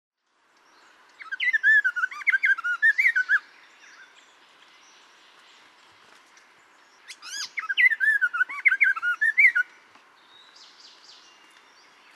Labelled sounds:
African Hill Babbler (Sylvia abyssinica)